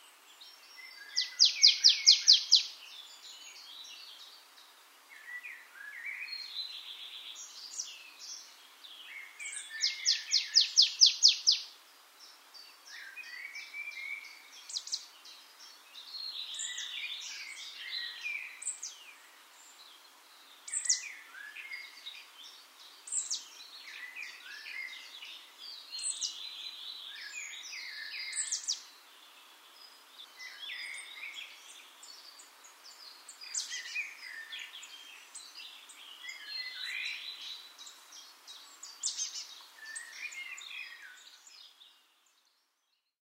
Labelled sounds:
Marsh Tit (Poecile palustris)